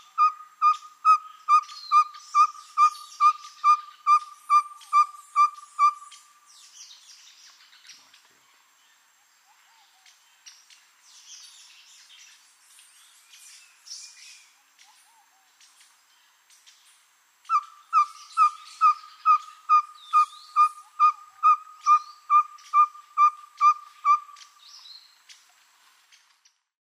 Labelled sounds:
Ferruginous Pygmy Owl (Glaucidium brasilianum)